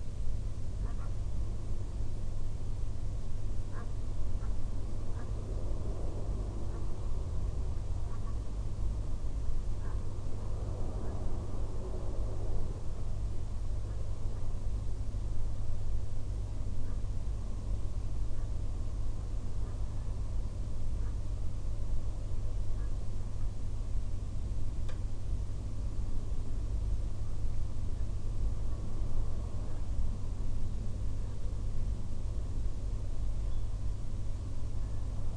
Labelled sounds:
Brant Goose (Branta bernicla)
- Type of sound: nocturnal flight call